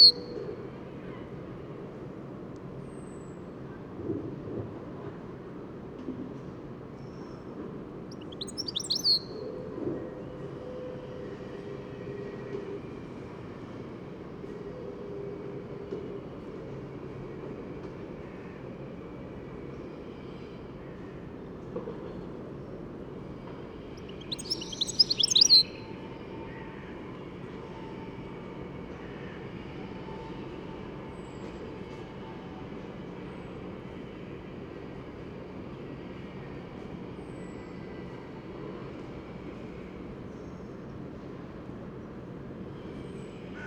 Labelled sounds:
European Goldfinch (Carduelis carduelis)
- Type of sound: song